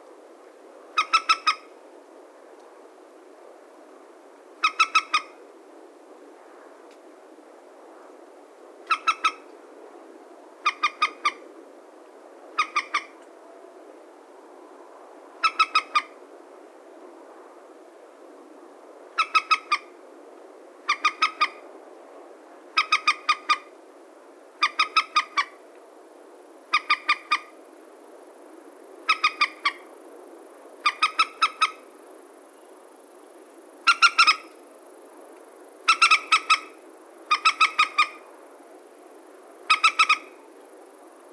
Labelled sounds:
Common Moorhen (Gallinula chloropus)
- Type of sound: call